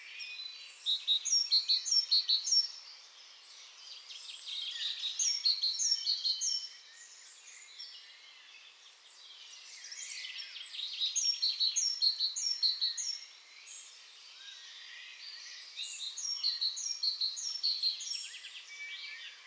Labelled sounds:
Great Tit (Parus major)
- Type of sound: song
- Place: Arrondissement de Bernay (near Foulbec), Eure, Normandie, France
- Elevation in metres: 0
- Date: 2022-05-16 17:24